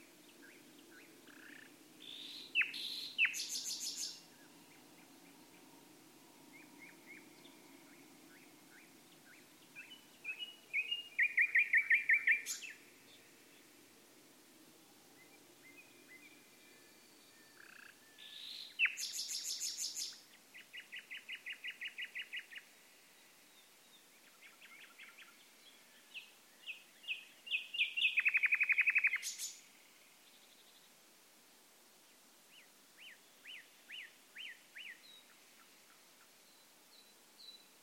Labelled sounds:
Common Nightingale (Luscinia megarhynchos)
- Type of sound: song